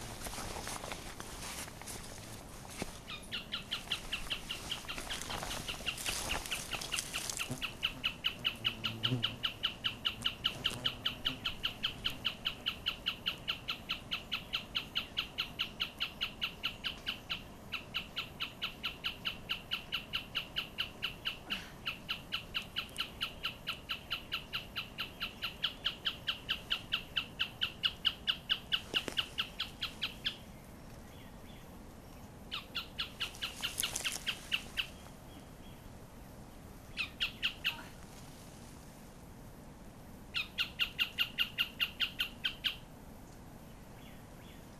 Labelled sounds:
Bolivian Tapaculo (Scytalopus bolivianus)
- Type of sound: song